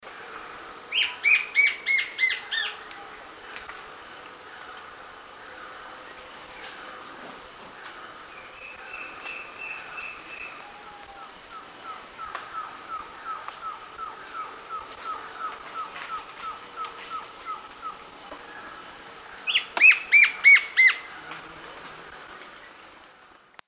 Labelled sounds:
White-flanked Antwren (Myrmotherula axillaris)
- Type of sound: song
- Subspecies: melaena
- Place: São Gabriel da Cachoeira, Amazonas, Brazil
- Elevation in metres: 70
- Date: 1998-12-20 06:36
- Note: Left bank of rio Negro- terra firme forest edge